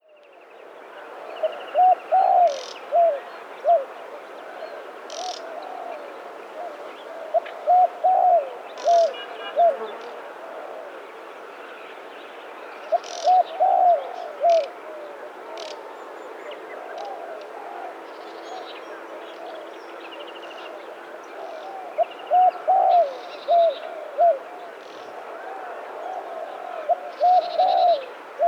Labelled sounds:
Spotted Dove (Spilopelia chinensis)
- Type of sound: song
- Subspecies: chinensis
- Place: Nyaung-U, Mandalay Region, Myanmar
- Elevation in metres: 70
- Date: 2019-11-19 09:46